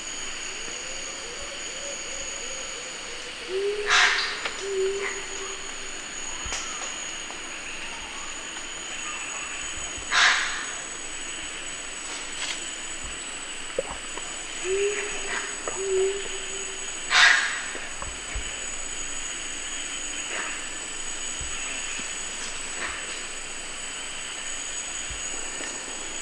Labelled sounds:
Trumpet Manucode (Phonygammus keraudrenii)
- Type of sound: song